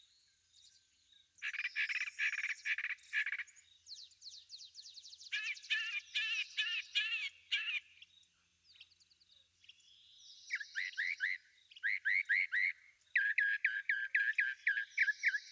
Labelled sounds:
Northern Mockingbird (Mimus polyglottos)
- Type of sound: song